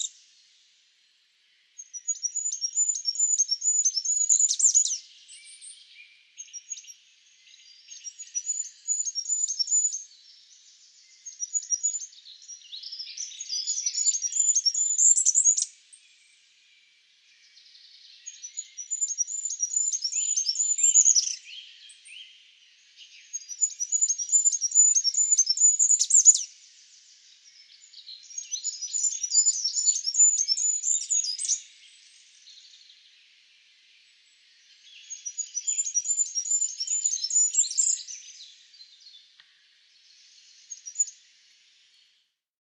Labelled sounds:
Goldcrest (Regulus regulus)
- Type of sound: song